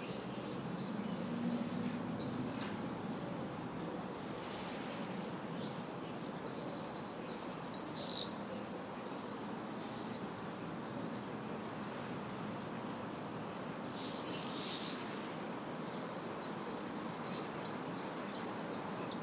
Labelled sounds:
Common Swift (Apus apus)
- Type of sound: call